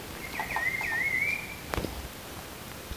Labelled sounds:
Rufous-browed Peppershrike (Cyclarhis gujanensis)
- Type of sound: song
- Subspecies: ochrocephala
- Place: Estrada Caminho do Inperador (Rebio Tinguá), Duque de Caxias, Rio de Janeiro, Brazil
- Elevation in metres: 900
- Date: 2021-07-13 09:40